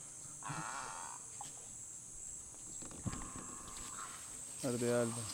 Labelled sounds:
Great Egret (Ardea alba)
- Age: adult
- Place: Puerto Boyacá, Boyacá, Colombia
- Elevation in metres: 140
- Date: 2020-07-20 07:30